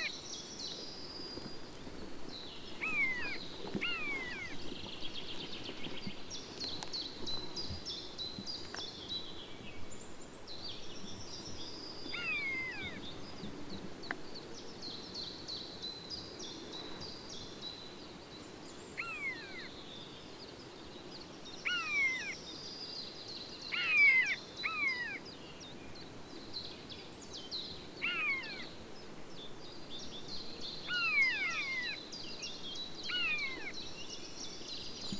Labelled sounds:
Common Buzzard (Buteo buteo)